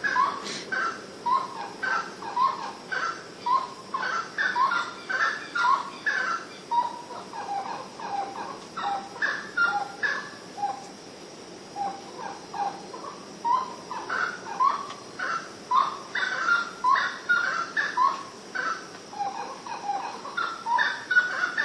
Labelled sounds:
Grey-cowled Wood Rail (Aramides cajaneus)
- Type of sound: song